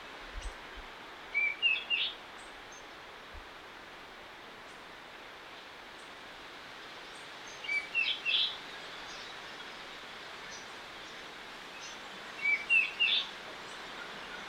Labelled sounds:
Rondonia Warbling Antbird (Hypocnemis ochrogyna)
- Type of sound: subsong
- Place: Baures (near El Cafetal), Itenez, Beni Department, Bolivia
- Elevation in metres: 160
- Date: 2021-05-12 09:12